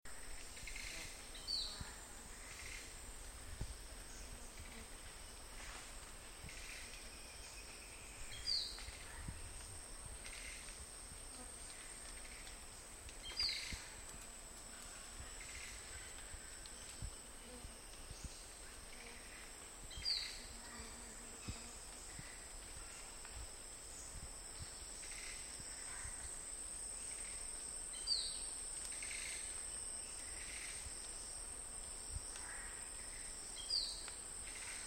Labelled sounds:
Striolated Manakin (Machaeropterus striolatus)
- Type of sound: song
- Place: San Lorenzo, Loreto, Peru
- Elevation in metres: 160
- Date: 2013-06-22